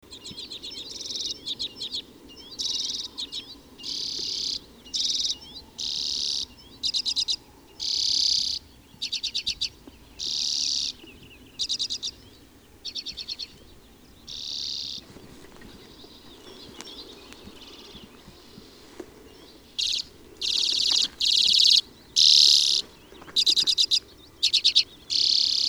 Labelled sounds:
Arctic Redpoll (Acanthis hornemanni)
- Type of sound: flight call, song
- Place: Båtsfjord, Finnmark, Norway
- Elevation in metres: 260
- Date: 2004-06-21